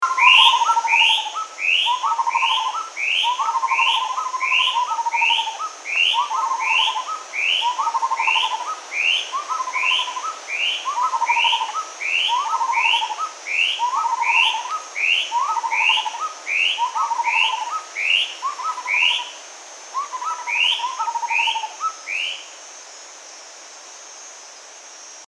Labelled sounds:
Javan Scimitar Babbler (Pomatorhinus montanus)
- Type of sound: song
- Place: Gunung Rinjani, above Senaru, Lombok, West Nusa Tenggara, Indonesia
- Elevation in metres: 1200
- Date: 2012-11-14 08:18